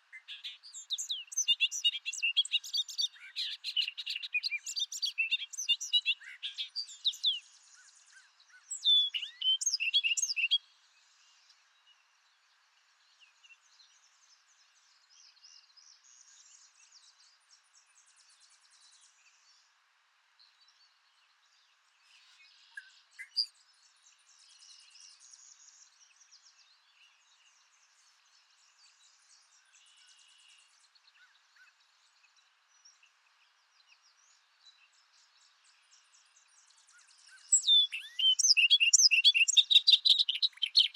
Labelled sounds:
Bobolink (Dolichonyx oryzivorus)
- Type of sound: song